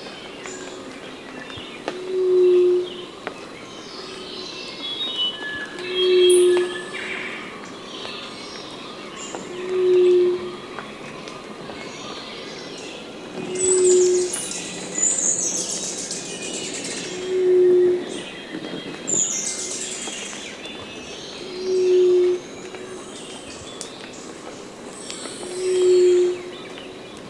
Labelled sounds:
White-faced Quail-Dove (Zentrygon albifacies)
- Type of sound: song